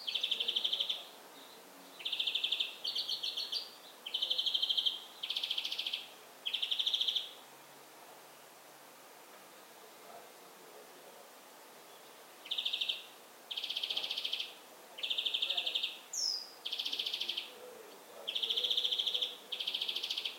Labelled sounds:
European Greenfinch (Chloris chloris)
- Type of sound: song